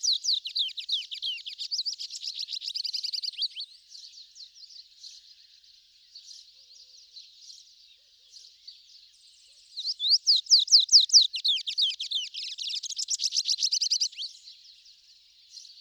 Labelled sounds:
Cinnamon-rumped Seedeater (Sporophila torqueola)